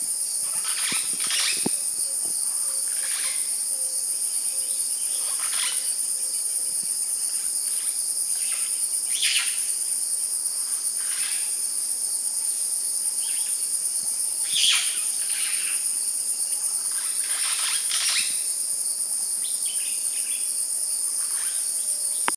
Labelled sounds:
Long-tailed Glossy Starling (Lamprotornis caudatus)
- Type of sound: call